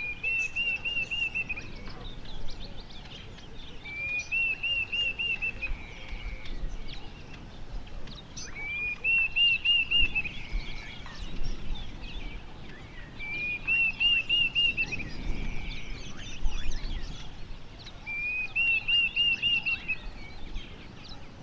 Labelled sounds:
Diederik Cuckoo (Chrysococcyx caprius)
- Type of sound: song